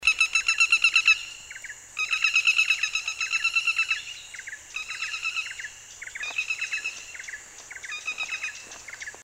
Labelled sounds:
Greater Flameback (Chrysocolaptes guttacristatus)
- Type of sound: flight call
- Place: Kaeng Krachen National Park, Khao Pakarang, KM 7-12, Phetchaburi, Thailand
- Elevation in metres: 350
- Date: 2012-01-24
- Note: Several birds flying around back and forth across the road. Having gone over these with James Eaton I've changed the ID to Greater Flameback. In my trip report I mention having both in the same spot so it must have been a two bird scenario